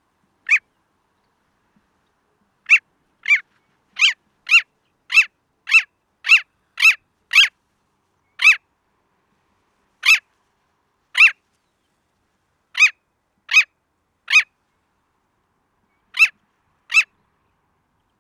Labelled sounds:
Long-tailed Jaeger (Stercorarius longicaudus)
- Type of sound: call